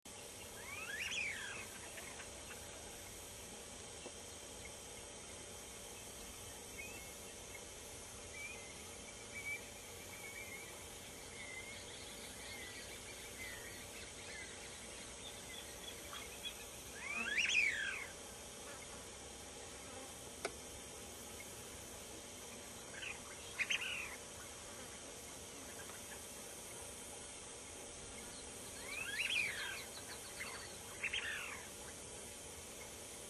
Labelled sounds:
Chiloe Wigeon (Mareca sibilatrix)
- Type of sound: song
- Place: Laguna del Sauce, Maldonado, Uruguay
- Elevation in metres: 00
- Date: 2007-01-01 11:50